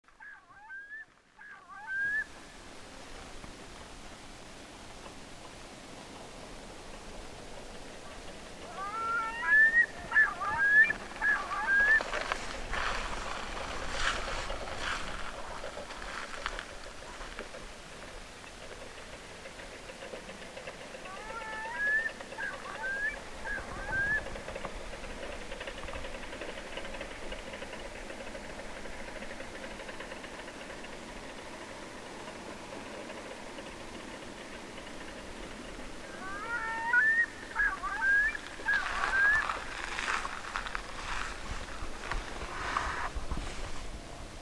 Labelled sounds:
Pacific Loon (Gavia pacifica)
- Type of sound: call
- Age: adult
- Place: Gaswell Road, Utqiagvik, North Slope, Alaska, United States
- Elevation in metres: 10
- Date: 2021-07-30 01:00
- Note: Two adult birds calling as they flew over the road from one pond to another. Sun still up after midnight on the tundra